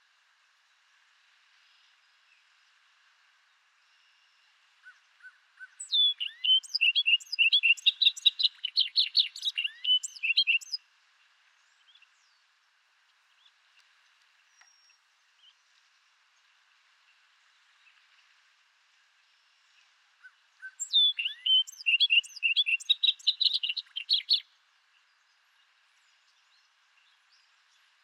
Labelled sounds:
Bobolink (Dolichonyx oryzivorus)
- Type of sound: song